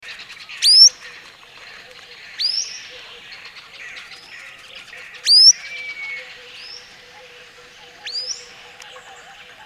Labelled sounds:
White-breasted Cuckooshrike (Ceblepyris pectoralis)
- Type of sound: call
- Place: Gambela, Dembidolo Road, Ethiopia
- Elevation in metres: 550
- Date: 2014-12-17 07:30
- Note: calls from a pair of birds moving fast and high through open, disturbed dry forest